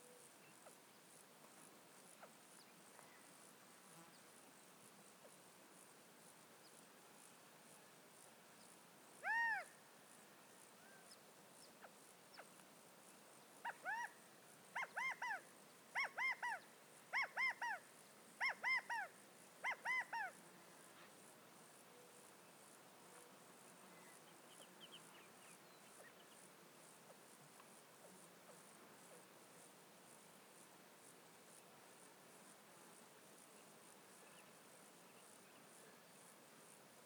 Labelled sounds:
California Quail (Callipepla californica)